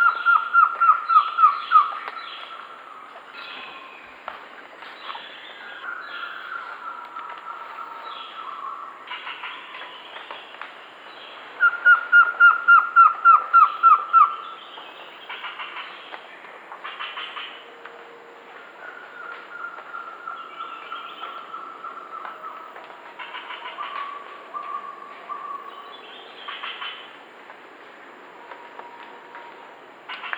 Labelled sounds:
Diard's Trogon (Harpactes diardii)
- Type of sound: song